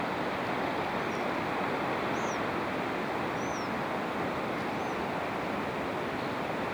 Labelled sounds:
Western Marsh Harrier (Circus aeruginosus)
- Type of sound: flight call, nocturnal flight call
- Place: Ouessant, Finistère, Bretagne, France
- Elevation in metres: 30
- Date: 2020-08-17 06:00